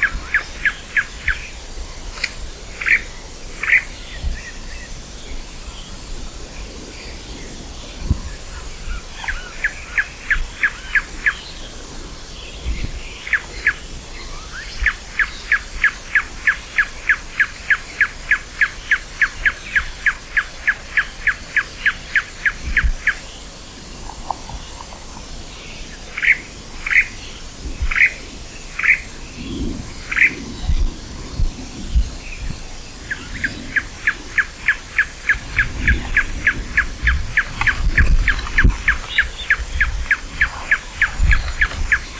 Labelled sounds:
Southern White-fringed Antwren (Formicivora grisea)
- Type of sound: call